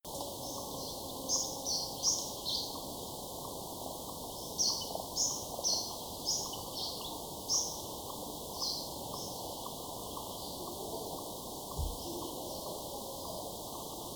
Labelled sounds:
White-tailed Crested Flycatcher (Elminia albonotata)
- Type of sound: call
- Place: Chita Forest, southern Udzungwa Scarp (btw Funo and Suni camps), Tanzania
- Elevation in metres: 900
- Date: 2019-07-12 09:54
- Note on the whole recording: Volume increase using Audacity. Also, applied a Stop band filter. Also, have cut away species